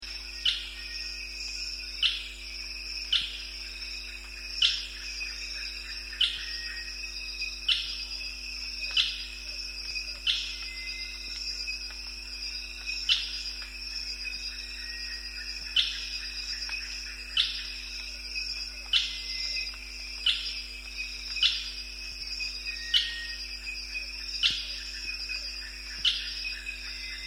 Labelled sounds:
Red-chested Goshawk (Accipiter toussenelii)
- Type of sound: call
- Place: Sierra Leone Gola Forest Reserve, Sierra Leone
- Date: 2006-12-13